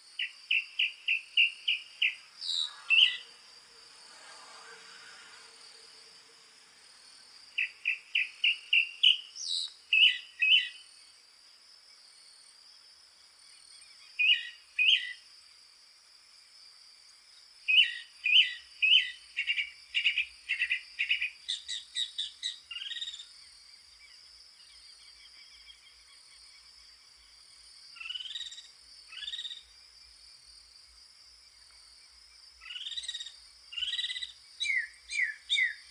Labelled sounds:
Chalk-browed Mockingbird (Mimus saturninus)
- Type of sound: song